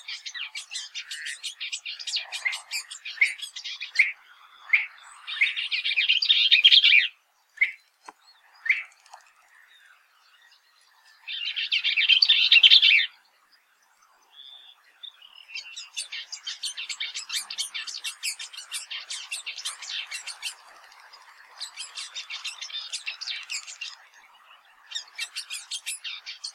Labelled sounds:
Bell's Vireo (Vireo bellii)
- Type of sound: song